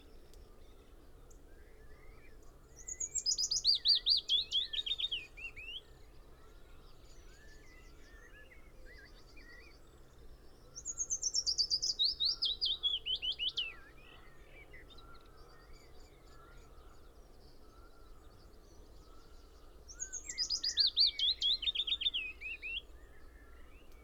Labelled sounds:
Willow Warbler (Phylloscopus trochilus)
- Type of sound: song
- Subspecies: trochilus
- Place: Ryedale District, (near Weaverthorpe), North Yorkshire, England, United Kingdom
- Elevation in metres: 100
- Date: 2019-06-01 05:18